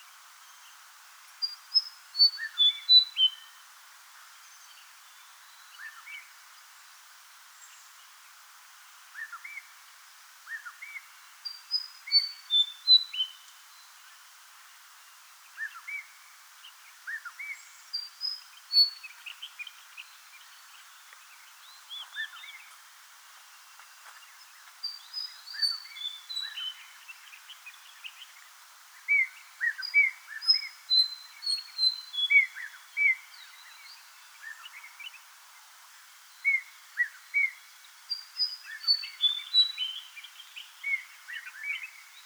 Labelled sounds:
White-throated Fantail (Rhipidura albicollis)
- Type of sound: song